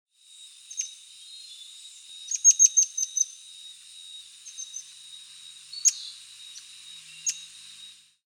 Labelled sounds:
Long-tailed Sibia (Heterophasia picaoides)
- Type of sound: call
- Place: Old road area. Fraser's Hill (Bukit Fraser), Pahang, Malaysia
- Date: 2014-05-25 15:00